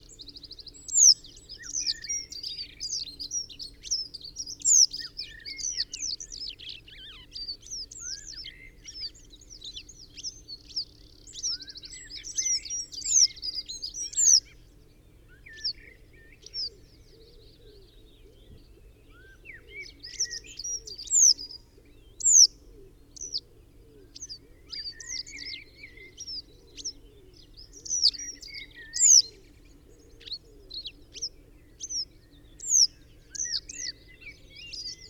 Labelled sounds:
Western Yellow Wagtail (Motacilla flava)
- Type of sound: call, flight call, song
- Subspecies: flavissima
- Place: Ryedale District (near Helperthorpe), North Yorkshire, England, United Kingdom
- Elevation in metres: 80
- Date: 2019-05-14 05:53
- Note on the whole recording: Yellow wagtail song ... call ... not filtered ... parabolic on tripod ... background noise